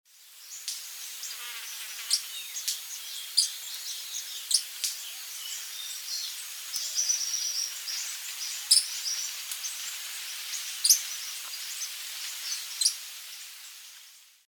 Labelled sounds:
Spotted Tody-Flycatcher (Todirostrum maculatum)
- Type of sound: call, calls, bill snaps
- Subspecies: signatum
- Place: Loreto: between Iquitos and mouth of Río Napo, Peru
- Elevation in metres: 100